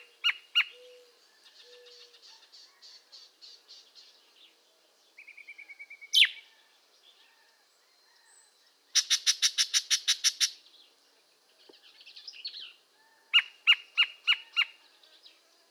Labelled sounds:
Yellow-breasted Chat (Icteria virens)
- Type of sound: song